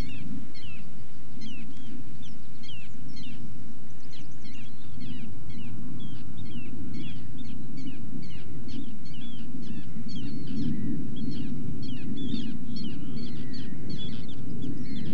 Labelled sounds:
Arctic Tern (Sterna paradisaea)
- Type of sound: flight call